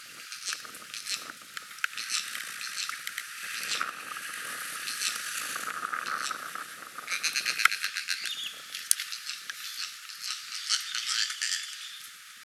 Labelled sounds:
Snail Kite (Rostrhamus sociabilis)
- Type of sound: call
- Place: Metapán, Santa Ana, El Salvador
- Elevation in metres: 460
- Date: 2017-02-27 10:30